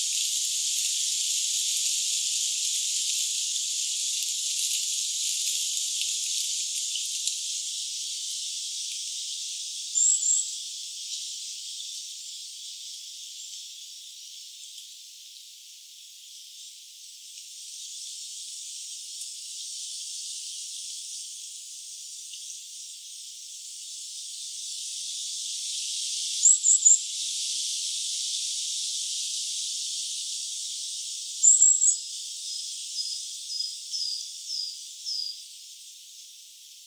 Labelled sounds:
Goldcrest (Regulus regulus)
- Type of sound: call